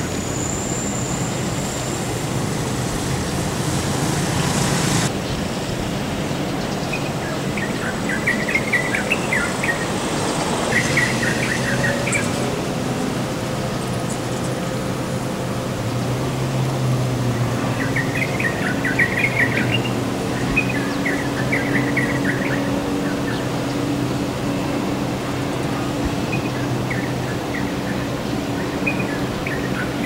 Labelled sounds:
Yellow-vented Bulbul (Pycnonotus goiavier)
- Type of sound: song